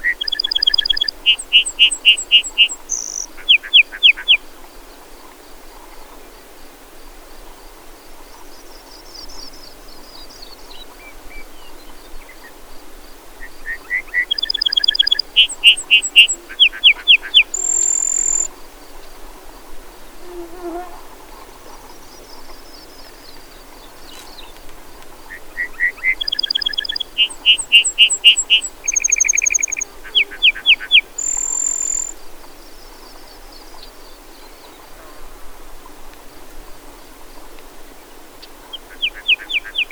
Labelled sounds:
Lark Bunting (Calamospiza melanocorys)
- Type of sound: song